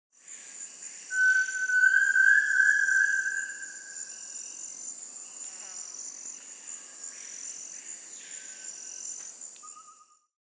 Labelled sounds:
Variegated Tinamou (Crypturellus variegatus)
- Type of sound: song
- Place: Manaus, Manaus, Amazonas, Brazil
- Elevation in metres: 70
- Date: 2014-07-20 17:30